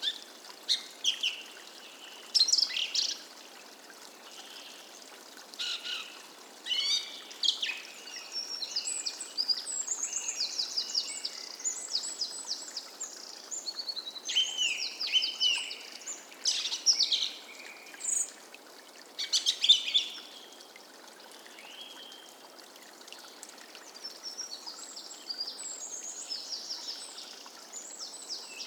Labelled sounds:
Song Thrush (Turdus philomelos)
- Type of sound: song